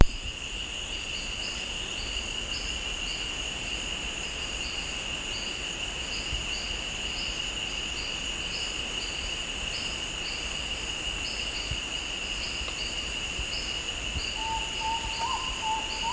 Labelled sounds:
Spotted Antpitta (Hylopezus macularius)
- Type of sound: song
- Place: Fred's Base Camp, Brokopondo, Suriname
- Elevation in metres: 70
- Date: 2017-03-04 18:08